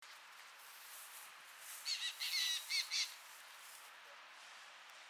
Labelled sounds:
Bushy-crested Jay (Cyanocorax melanocyaneus)
- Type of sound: call
- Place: San Antonio de Oriente, Departamento de Francisco Morazán, Honduras
- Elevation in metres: 1100
- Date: 2016-12-28 12:45
- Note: Recording filtered. Lower pine-oak zone along old road